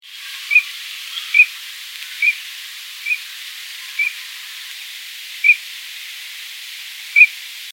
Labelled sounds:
Eurasian Teal (Anas crecca)
- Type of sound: call
- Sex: male
- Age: adult
- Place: Lomdammen, Longyearbyen, Svalbard, Norway
- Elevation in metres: 0
- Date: 2018-06-06 04:00
- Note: Recorded at Tuedammene in Adventdalsdelta, flat area with several small dams on the tundra, later this area dries and turn into desertlike tundra